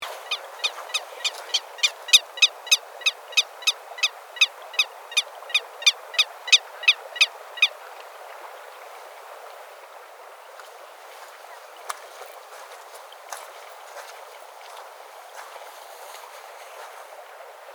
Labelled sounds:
Andean Lapwing (Vanellus resplendens)
- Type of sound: call
- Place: Laguna Toreadora, Parque Nacional Cajas, Azuay, Ecuador
- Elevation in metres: 3900
- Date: 2007-12-15 10:30
- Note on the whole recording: calls from a pair of birds on the edge of the lake as they were approached and then flushed (calls at the end)